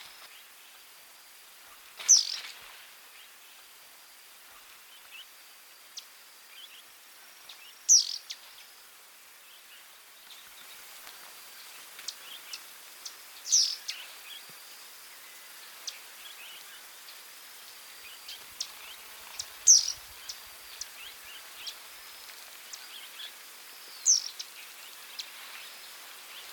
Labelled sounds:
Cinnamon Flycatcher (Pyrrhomyias cinnamomeus)
- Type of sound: call, song
- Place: Apolo, Franz Tamayo, Departamento de La Paz, Bolivia
- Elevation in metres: 1600
- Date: 2021-12-08 18:05